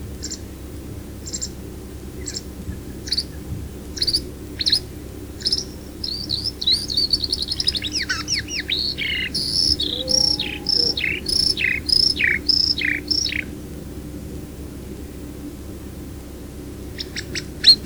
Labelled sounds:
Marsh Warbler (Acrocephalus palustris)